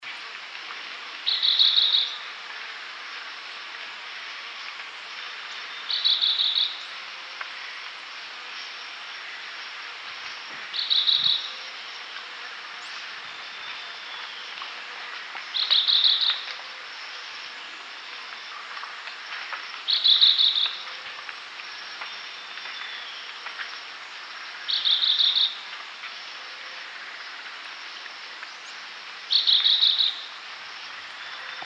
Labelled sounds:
Rufous-bellied Euphonia (Euphonia rufiventris)
- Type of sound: call
- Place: Rio Cuchichá, Parque Estadual Chandless, Manoel Urbano, Acre, Brazil
- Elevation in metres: 200
- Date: 2008-02-24 10:51
- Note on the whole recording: DCB 609-16c